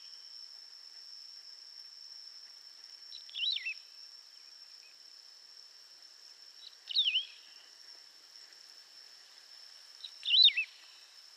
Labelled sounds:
Wedge-tailed Grass Finch (Emberizoides herbicola)